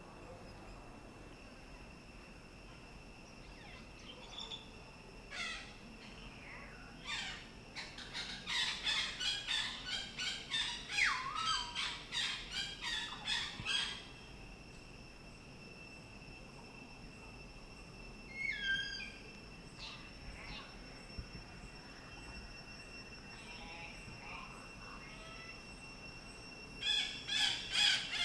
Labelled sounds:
Red-breasted Parakeet (Psittacula alexandri)